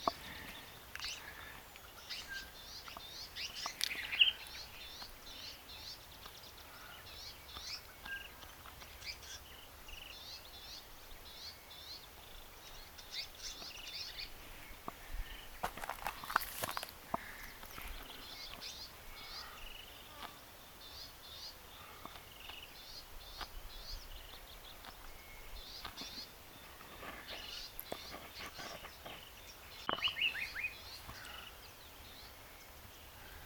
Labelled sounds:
African Paradise Flycatcher (Terpsiphone viridis)
- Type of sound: call